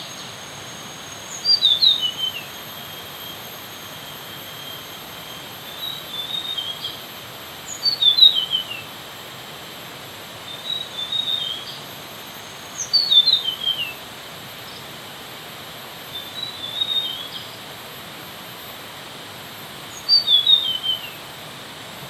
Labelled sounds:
Indochinese Blue Flycatcher (Cyornis sumatrensis)
- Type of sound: song